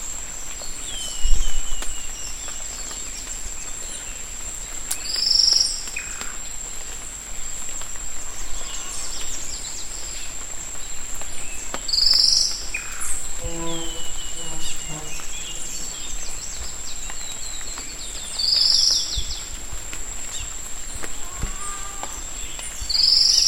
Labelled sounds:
Bay Wren (Cantorchilus nigricapillus)